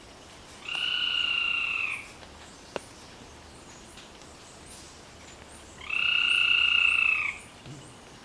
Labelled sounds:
Pale-bellied Tapaculo (Scytalopus griseicollis)
- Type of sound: song
- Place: Guayabetal, Cundinamarca, Colombia
- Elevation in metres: 3000
- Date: 2019-01-18 08:05